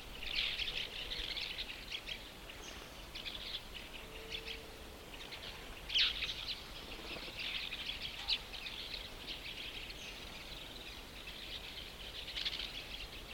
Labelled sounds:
South African Cliff Swallow (Petrochelidon spilodera)
- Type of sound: call